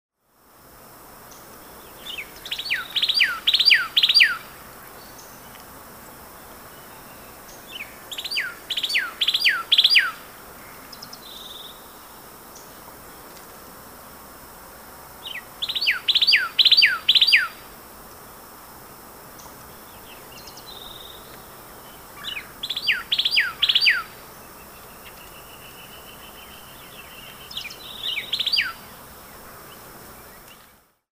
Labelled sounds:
Northern Cardinal (Cardinalis cardinalis)
- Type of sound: flight call, song
- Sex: male
- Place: Malabar Scrub Sanctuary, Malabar, Brevard County, Florida, United States
- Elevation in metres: 10
- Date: 2018-04-04 08:40